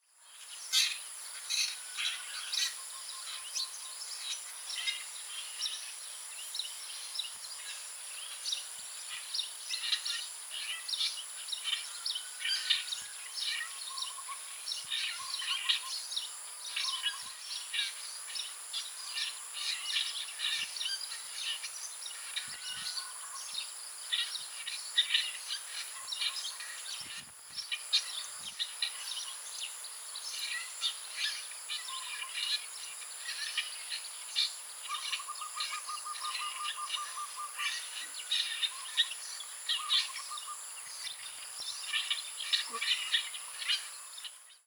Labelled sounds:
Black Drongo (Dicrurus macrocercus)
- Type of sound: call
- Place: That Luang lake & fields, Vientiane Prefecture, Laos
- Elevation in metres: 160
- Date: 2021-04-03 07:15
- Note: Small group in plantation; 2-3 birds calling